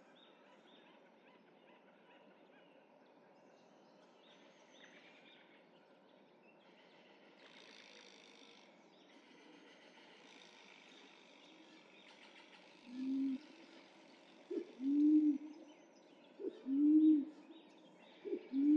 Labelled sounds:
Band-tailed Pigeon (Patagioenas fasciata)
- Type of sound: song